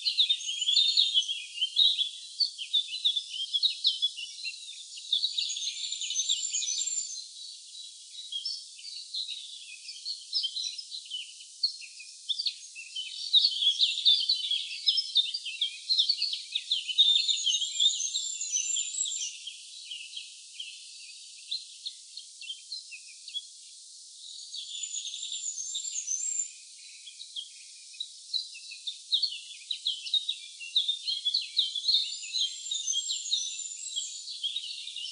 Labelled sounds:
Goldcrest (Regulus regulus)
- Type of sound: song